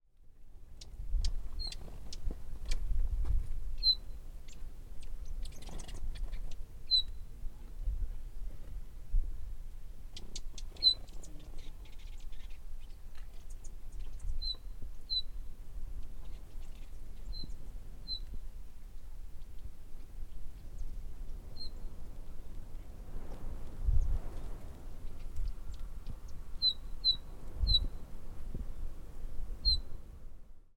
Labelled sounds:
Palestine Sunbird (Cinnyris osea)
- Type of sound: call
- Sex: male
- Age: adult
- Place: Raidah Sanctuary, Abha, Aseer Province, Saudi Arabia
- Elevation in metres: 2500
- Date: 2022-03-28 06:00
- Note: Two males chasing one another through roadside shrubbery